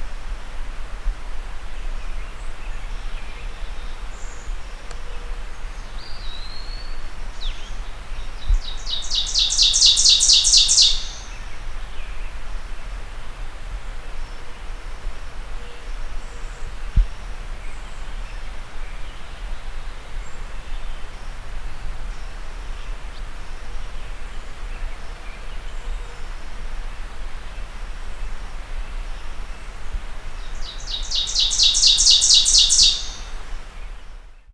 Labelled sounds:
Ovenbird (Seiurus aurocapilla)
- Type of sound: song